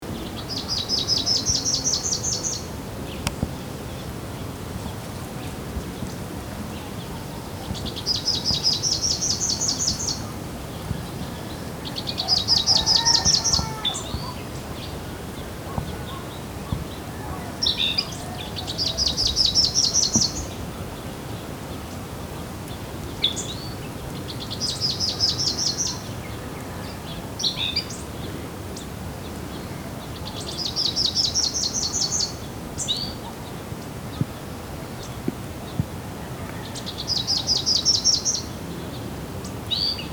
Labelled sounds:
Rufous-capped Warbler (Basileuterus rufifrons)
- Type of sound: song
- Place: Parque Estatal Cerro Punhuato, Mexico
- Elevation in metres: 2200
- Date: 2012-05-27 11:00